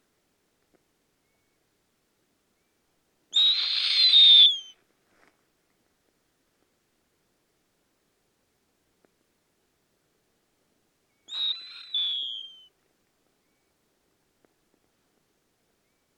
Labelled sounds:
Snowy Owl (Bubo scandiacus)
- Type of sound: begging call, call
- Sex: female
- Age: juvenile
- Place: Norrbottens län, Sweden
- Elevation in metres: 400
- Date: 2015-07-14 22:32
- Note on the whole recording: Female call at end. Recorded with a hidden microphone Telinga SSM